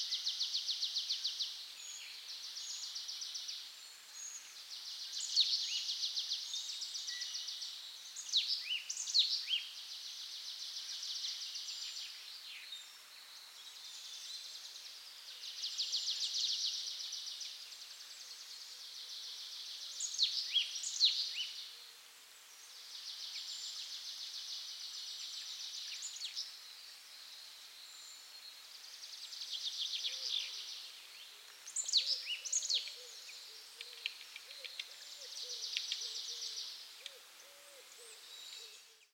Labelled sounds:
Marsh Tit (Poecile palustris)